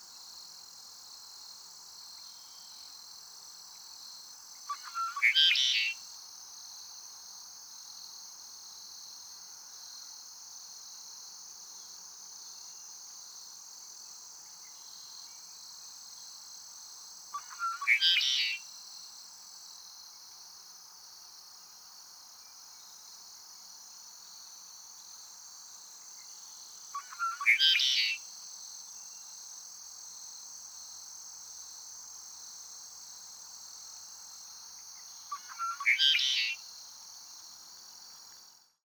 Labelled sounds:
Red-winged Blackbird (Agelaius phoeniceus)